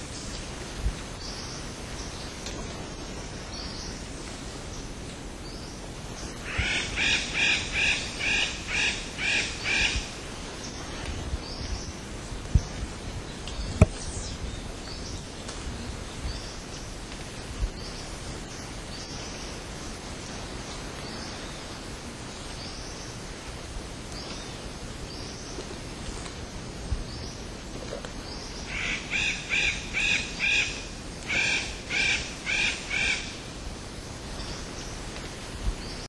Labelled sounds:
Red-shouldered Macaw (Diopsittaca nobilis)
- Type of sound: call